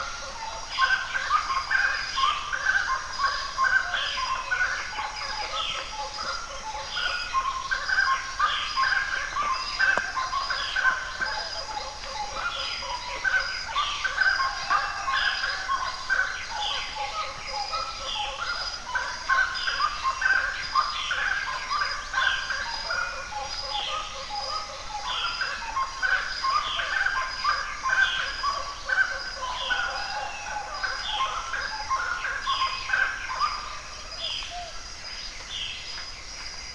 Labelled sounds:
Grey-cowled Wood Rail (Aramides cajaneus)
- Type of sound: song
- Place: Tucupita area, Delta Amac, Venezuela
- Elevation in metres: 20
- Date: 2003-08-03 05:45
- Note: ID certainty 100%. (Archiv. tape 175 side A track 32 seq. A)